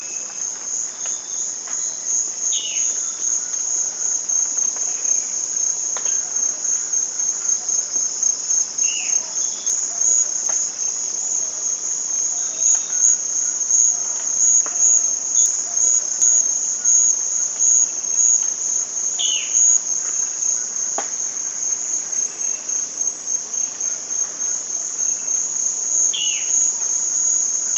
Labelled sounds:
Golden-headed Manakin (Ceratopipra erythrocephala)
- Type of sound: call
- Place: Cuyabeno National Park, Scumbios, Ecuador
- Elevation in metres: 220
- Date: 2013-05-07 07:00